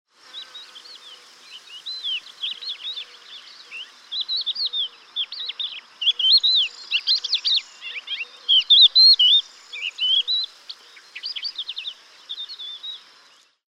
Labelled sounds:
Crested Lark (Galerida cristata)
- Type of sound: song
- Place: Santiago Maior, Alandroal, Évora, Portugal
- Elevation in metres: 220
- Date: 2018-05-05 11:00